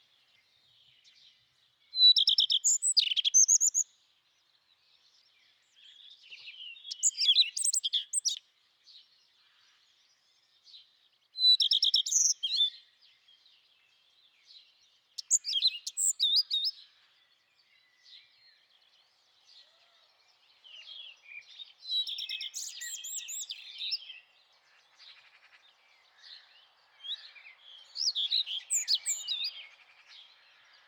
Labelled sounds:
Common Redstart (Phoenicurus phoenicurus)